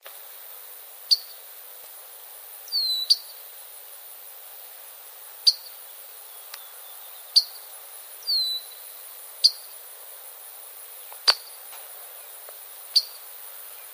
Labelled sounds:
Blue Grosbeak (Passerina caerulea)
- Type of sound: call
- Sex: male
- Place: Harrington, Kent County, Delaware, United States
- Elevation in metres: 20
- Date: 2016-07-15 17:30
- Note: Bird calling on a wire above a field. Filtered and amplified